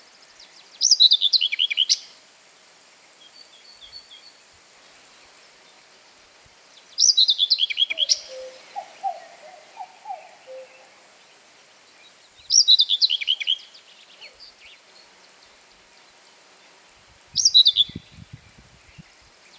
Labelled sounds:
Common Whitethroat (Curruca communis)
- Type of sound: song
- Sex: male
- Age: adult
- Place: Ozolkalns, Mētrienas pagasts, Madona Municipality, Latvia
- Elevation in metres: 130
- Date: 2022-07-03 09:30